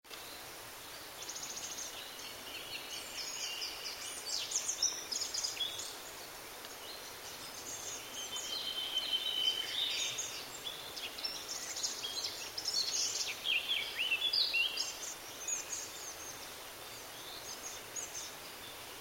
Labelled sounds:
Eurasian Blackcap (Sylvia atricapilla)
- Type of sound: song
- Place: La Teste-de-Buch, Gironde, Aquitaine, France
- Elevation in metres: 30
- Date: 2013-04-27 10:30